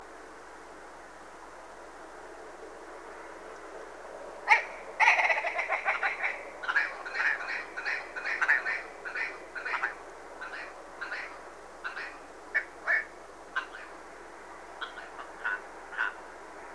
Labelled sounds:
Willow Ptarmigan (Lagopus lagopus)
- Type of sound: song
- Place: Straumsbukta SNI, Norway
- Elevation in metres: 25
- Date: 2012-03-19 04:20
- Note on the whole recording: Telinga stereo, Zoom H4n, on tripod